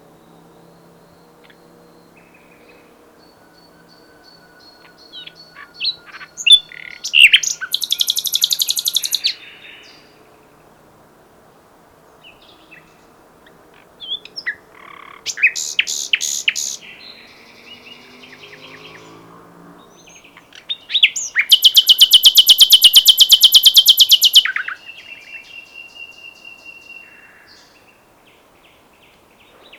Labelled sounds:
Common Nightingale (Luscinia megarhynchos)
- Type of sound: song